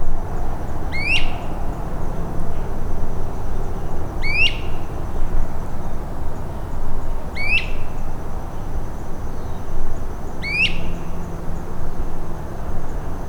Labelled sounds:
Great Crested Flycatcher (Myiarchus crinitus)
- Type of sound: call